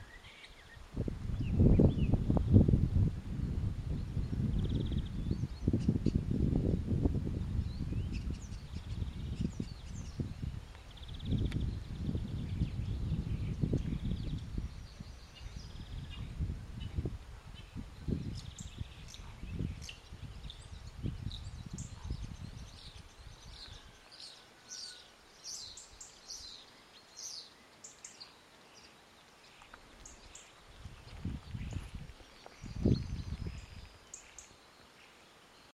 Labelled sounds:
European Robin (Erithacus rubecula)
- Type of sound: song